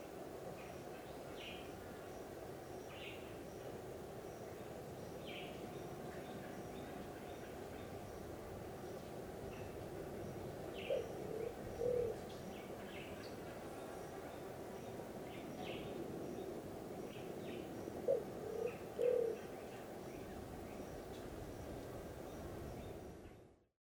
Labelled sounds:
White-crowned Pigeon (Patagioenas leucocephala)
- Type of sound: song